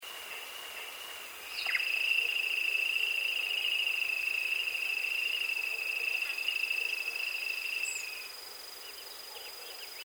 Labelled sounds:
Russet-crowned Crake (Rufirallus viridis)
- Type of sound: song
- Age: adult
- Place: Rio João Mendes, Niterói, Rio de Janeiro, Brazil
- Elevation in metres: 5
- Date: 2020-07-24 08:45